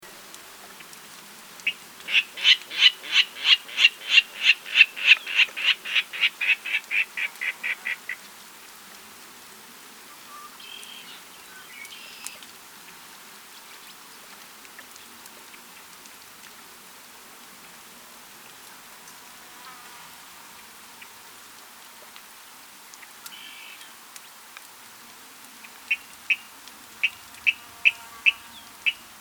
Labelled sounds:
Virginia Rail (Rallus limicola)
- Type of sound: song
- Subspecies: limicola
- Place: Bent Co. Rd. HH east of Co. Rd. 13, Bent Co, Colorado, United States
- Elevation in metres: 1200
- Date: 2015-04-18 13:59